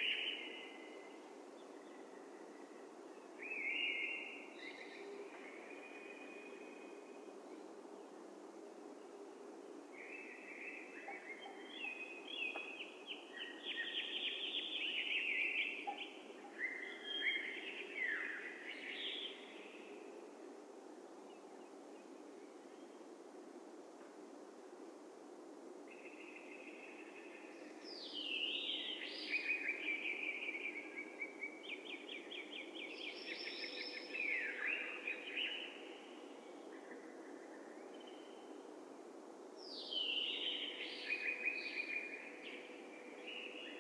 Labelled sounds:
Chinese Blackbird (Turdus mandarinus)
- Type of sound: dawn song